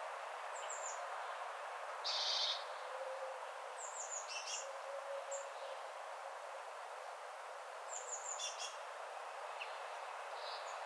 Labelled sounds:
Eurasian Blue Tit (Cyanistes caeruleus)
- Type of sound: call